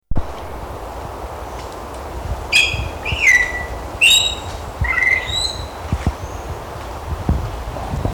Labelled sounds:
Tongan Megapode (Megapodius pritchardii)
- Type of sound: duet, song
- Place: Hikutemotu, Niuafo'ou Island, Tonga
- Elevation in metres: 40
- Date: 2010-09-28